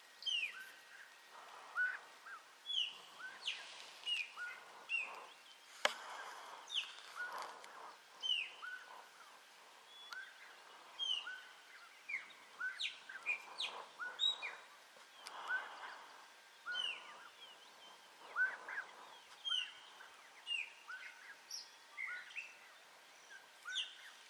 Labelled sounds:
Chopi Blackbird (Gnorimopsar chopi)
- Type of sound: song
- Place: Caiapônia, Goiás, Brazil
- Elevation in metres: 700
- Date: 2011-11-18 06:30